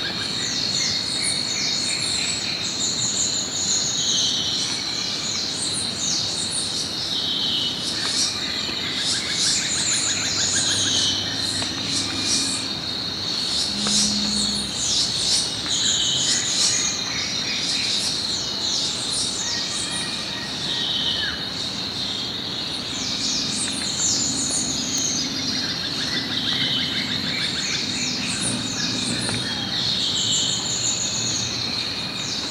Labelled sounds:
Rufous-tailed Foliage-gleaner (Anabacerthia ruficaudata)
- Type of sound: song